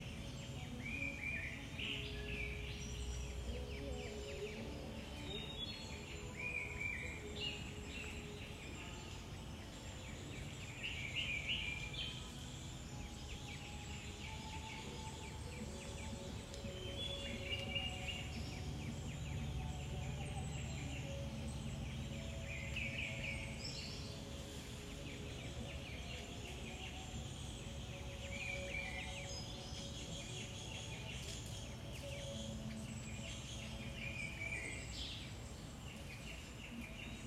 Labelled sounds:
Black-breasted Thrush (Turdus dissimilis)
- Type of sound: imitation, song
- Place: Laifengshan National Forest Park, Tengchong, Yunnan, China
- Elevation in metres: 1800
- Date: 2022-05-22 17:22